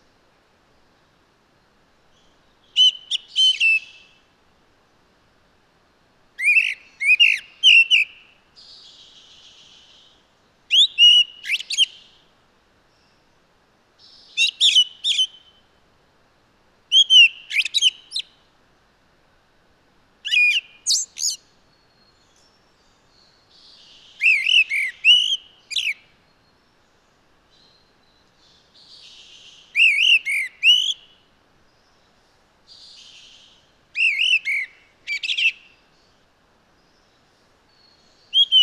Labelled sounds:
Grey-winged Blackbird (Turdus boulboul)
- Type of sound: song